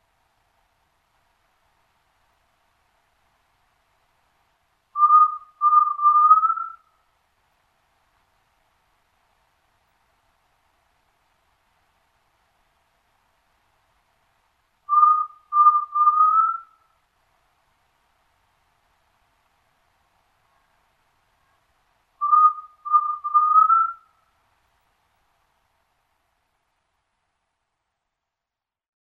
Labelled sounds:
Undulated Tinamou (Crypturellus undulatus)
- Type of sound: song